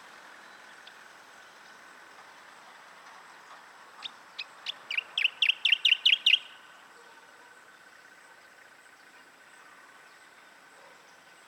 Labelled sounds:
Striated Grassbird (Megalurus palustris)
- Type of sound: song